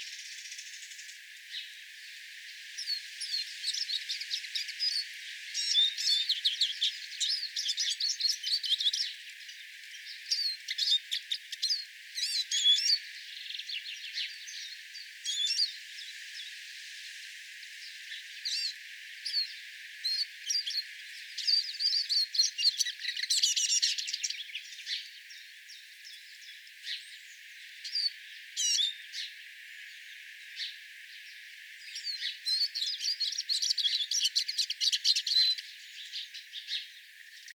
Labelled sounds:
Eurasian Siskin (Spinus spinus)
- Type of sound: song